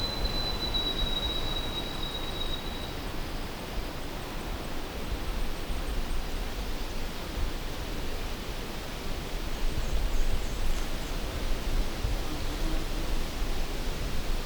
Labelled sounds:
White-throated Sparrow (Zonotrichia albicollis)
- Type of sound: song